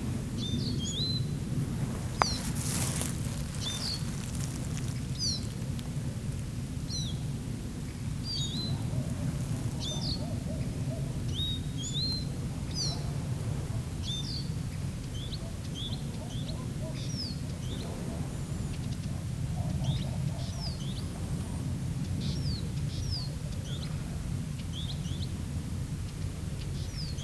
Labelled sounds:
Eurasian Siskin (Spinus spinus)